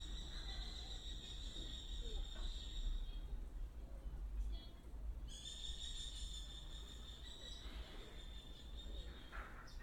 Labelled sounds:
Common Kestrel (Falco tinnunculus)
- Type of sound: call
- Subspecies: interstinctus
- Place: 前哨农场 (near Shanghai), Shang Hai Shi, China
- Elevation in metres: 50
- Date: 2020-07-18 15:28